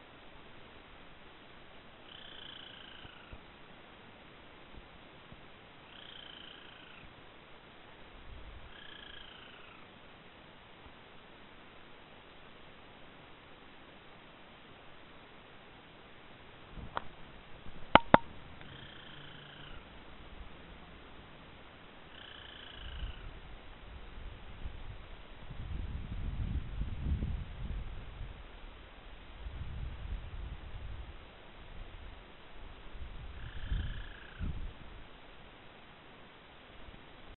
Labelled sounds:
Pale-bellied Tapaculo (Scytalopus griseicollis)
- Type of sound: call